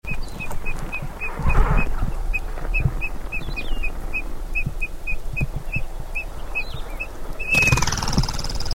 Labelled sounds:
Spotted Nothura (Nothura maculosa)
- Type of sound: fligth
- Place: Cristalina, Goiás, Brazil
- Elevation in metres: 1
- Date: 2009-07-29 07:40
- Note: Área com plantações de soja, com fragmentos de campo-limpo-Córrego Cristal